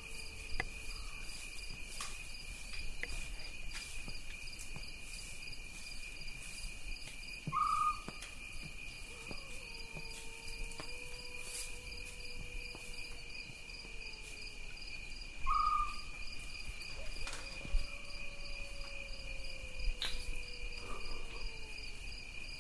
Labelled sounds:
Arabian Scops Owl (Otus pamelae)
- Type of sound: call